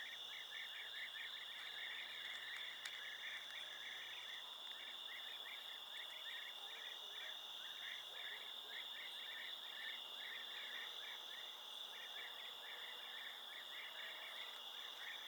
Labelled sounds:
European Bee-eater (Merops apiaster)
- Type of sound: nocturnal flight call